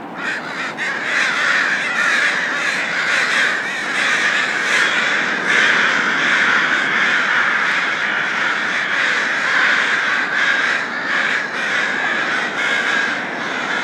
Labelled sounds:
American Crow (Corvus brachyrhynchos)
- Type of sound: call
- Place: Ozette, Clallam County, Washington, United States
- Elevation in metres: 0
- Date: 2022-11-16 07:53